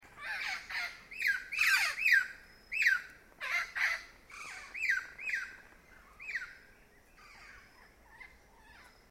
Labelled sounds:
Red-crowned Amazon (Amazona viridigenalis)
- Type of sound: flight call
- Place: El Salto, San Luis Potosi, Mexico
- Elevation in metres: 385
- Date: 2010-05-06